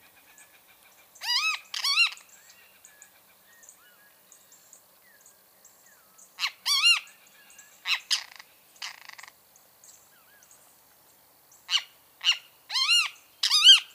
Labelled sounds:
Great Kiskadee (Pitangus sulphuratus)
- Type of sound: call